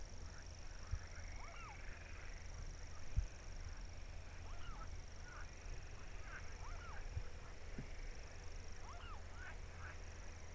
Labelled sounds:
Mute Swan (Cygnus olor)
- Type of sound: call
- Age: adult
- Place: Arrondissement d'Abbeville (near Forest-Montiers), Somme, Hauts-de-France, France
- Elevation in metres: 0
- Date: 2021-06-17 01:33